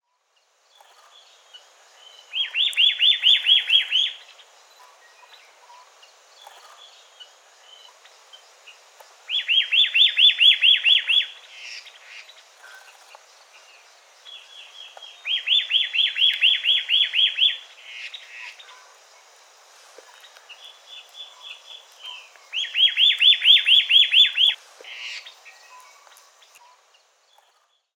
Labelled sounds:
Himalayan Cutia (Cutia nipalensis)
- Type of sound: call
- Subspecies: cervinicrissa
- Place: Fraser's Hill (High Pines), Pahang, Malaysia
- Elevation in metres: 1300
- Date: 2023-06-01 08:00